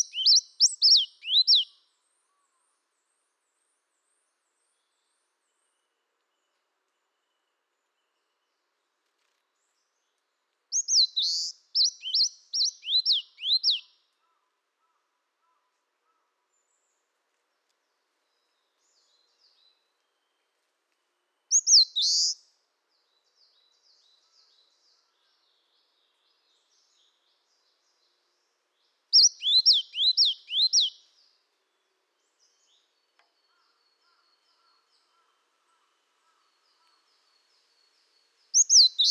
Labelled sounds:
Eastern Crowned Warbler (Phylloscopus coronatus)
- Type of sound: song